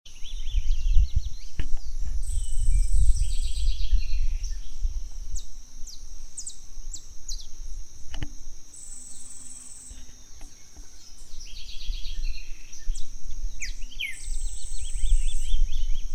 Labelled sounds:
Streaked Saltator (Saltator striatipectus)
- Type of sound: song
- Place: PNN Serranía de los Yariguíes, Colombia
- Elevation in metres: 1900
- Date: 2015-05-20 06:30